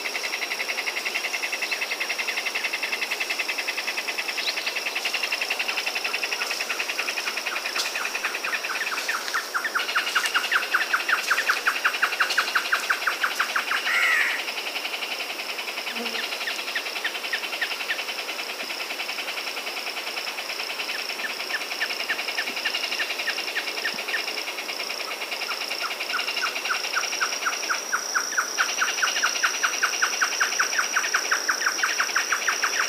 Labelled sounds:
Ringed Kingfisher (Megaceryle torquata)
- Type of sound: call